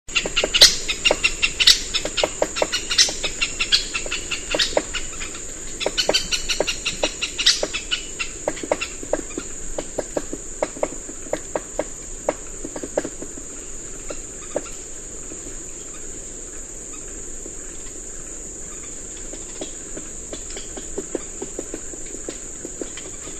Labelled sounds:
Orange-backed Woodpecker (Reinwardtipicus validus)
- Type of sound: call
- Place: Matan, West Kalimantan, Borneo, Indonesia
- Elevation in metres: 60
- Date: 1999-09-19
- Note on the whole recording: Calls and hammering by group of four